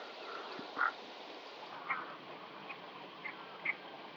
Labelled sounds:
Smew (Mergellus albellus)
- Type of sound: call, flight call
- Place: Arrondissement de Sarrebourg-Château-Salins (near Tarquimpol), Moselle, Grand Est, France
- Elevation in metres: 220
- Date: 2023-02-11 16:00